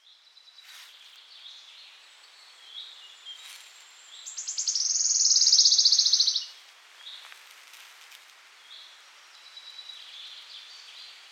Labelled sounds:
Wood Warbler (Phylloscopus sibilatrix)
- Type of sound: song
- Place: Sillé-le-Guillaume, Sarthe, Pays de la Loire, France
- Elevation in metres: 260
- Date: 2021-05-23 15:00